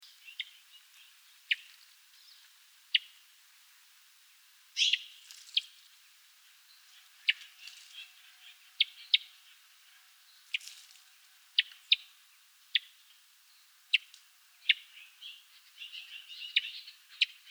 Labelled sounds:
Hermit Thrush (Catharus guttatus)
- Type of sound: call
- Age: adult
- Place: Portal, Arizona, United States
- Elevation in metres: 1400
- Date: 2020-11-11 08:50
- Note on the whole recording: two birds, primarily one calling, perhaps interacting over access to a grape vine, with a silent chase later; guttatus group